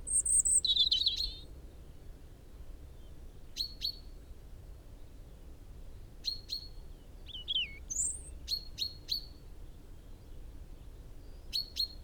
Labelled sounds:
European Robin (Erithacus rubecula)
- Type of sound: song